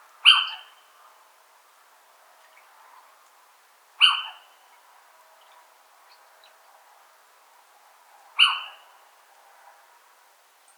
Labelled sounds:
Little Owl (Athene noctua)
- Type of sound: song